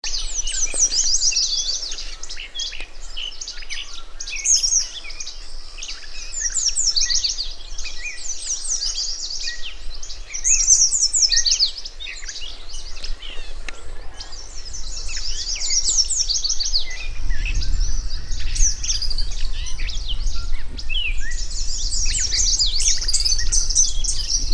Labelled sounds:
American Yellow Warbler (Setophaga aestiva)
- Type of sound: km south of Fishing Lake, SK ? song
- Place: Canada
- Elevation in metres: 3
- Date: 2013-05-28 07:09